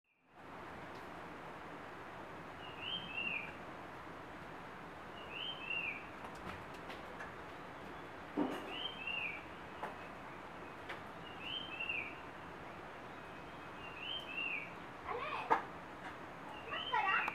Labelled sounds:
Puff-throated Babbler (Pellorneum ruficeps)
- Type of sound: call, song
- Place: Bardez (near Penha de França), North Goa, Goa, India
- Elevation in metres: 40
- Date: 2019-06-29 14:48
- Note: Bird heard calling out everyday, before and also during monsoons. BIrd ID confirmed by member Werzik